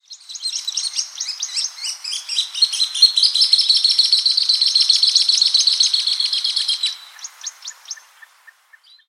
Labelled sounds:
Pied Kingfisher (Ceryle rudis)
- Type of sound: call
- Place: Port Alfred, Eastern Cape, South Africa
- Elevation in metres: 0
- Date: 2017-05-14 12:55
- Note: Interaction between birds landing in a tree beside a pond